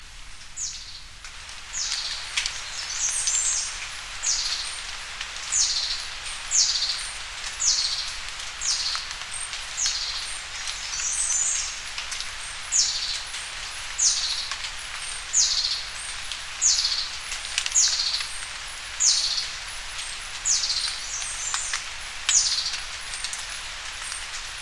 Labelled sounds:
Mountain Wren (Troglodytes solstitialis)
- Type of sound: call
- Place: San Isidro lodge, Napo, Ecuador
- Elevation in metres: 1800
- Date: 2006-02-20 09:30